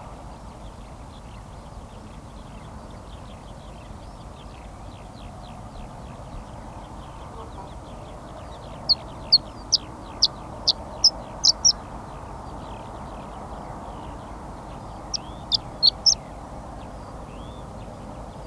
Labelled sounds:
Horned Lark (Eremophila alpestris)
- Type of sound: song